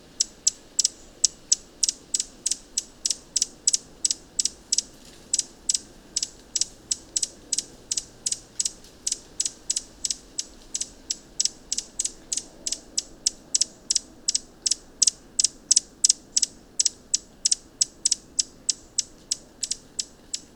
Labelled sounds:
White-bellied Emerald (Chlorestes candida)
- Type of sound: call
- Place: Chemuyil predio el venado Tulum, Quintana Roo, Mexico
- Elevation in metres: 10
- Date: 2018-12-07 08:30